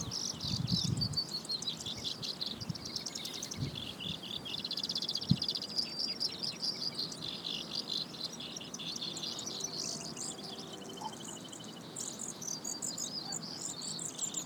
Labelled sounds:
Brewer's Sparrow (Spizella breweri)
- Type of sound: song